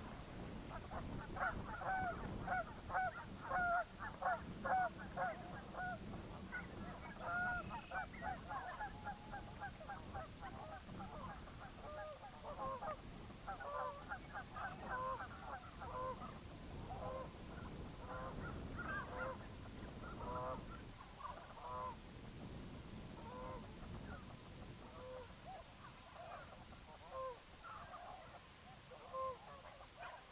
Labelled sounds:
Canvasback (Aythya valisineria)
- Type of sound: song